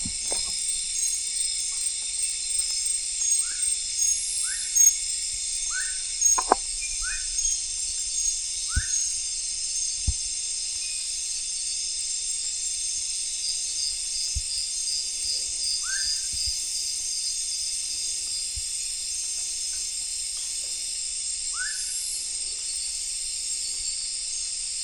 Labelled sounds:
White-winged Potoo (Nyctibius leucopterus)
- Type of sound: call
- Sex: female, male
- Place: Caracaraí, Roraima, Brazil
- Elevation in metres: 100
- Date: 2016-01-21 20:00